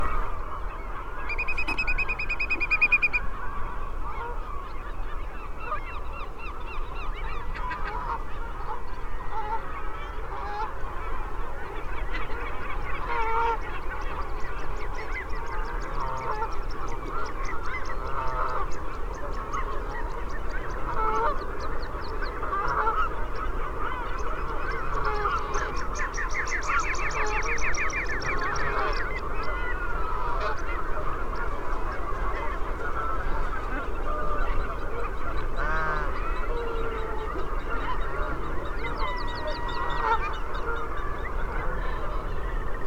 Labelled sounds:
Eurasian Whimbrel (Numenius phaeopus)
- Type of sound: flight call
- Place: Suffolk Coastal District, Suffolk, England, United Kingdom
- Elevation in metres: 0
- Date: 2010-05-05 05:19
- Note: Whimbrel call ... not filtered ... parabolic